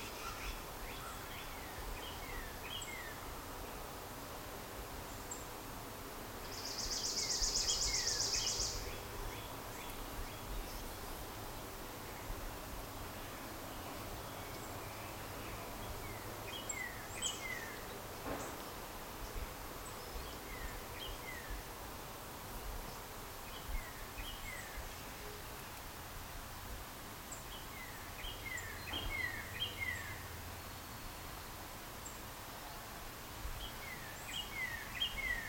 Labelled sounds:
Chipping Sparrow (Spizella passerina)
- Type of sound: song